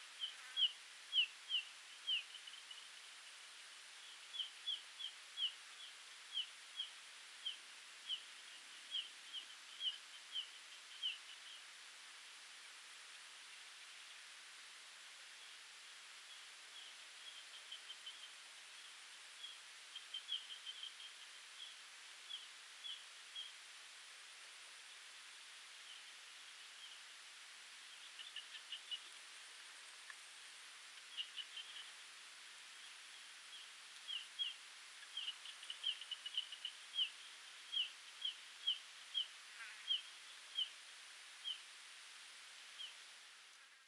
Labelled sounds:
Pied Bush Chat (Saxicola caprata)
- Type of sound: call